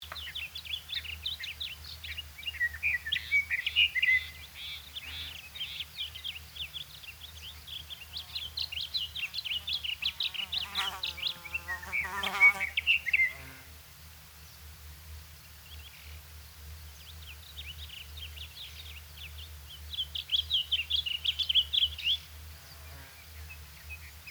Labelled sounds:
Scott's Oriole (Icterus parisorum)
- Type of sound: song
- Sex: male
- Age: adult
- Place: Willcox, Graham County, Arizona, United States
- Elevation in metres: 1500
- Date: 2019-07-22 06:00
- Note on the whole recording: About 40m away in desert scrub